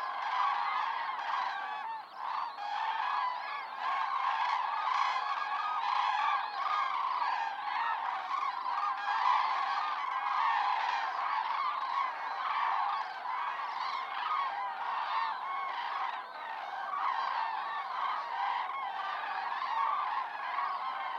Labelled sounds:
Common Crane (Grus grus)